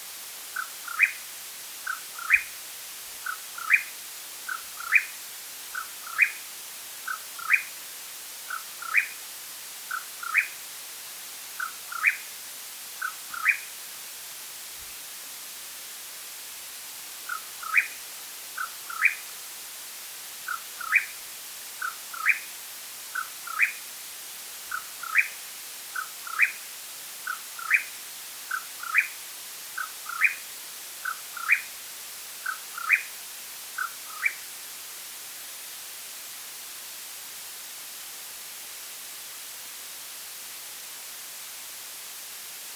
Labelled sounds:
Mexican Whip-poor-will (Antrostomus arizonae)
- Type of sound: song